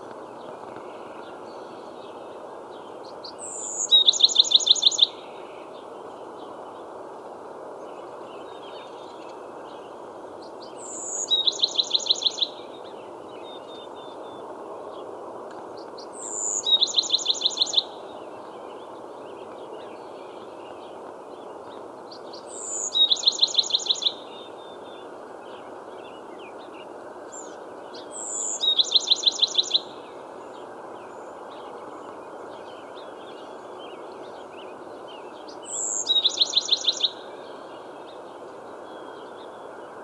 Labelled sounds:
Bewick's Wren (Thryomanes bewickii)
- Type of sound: song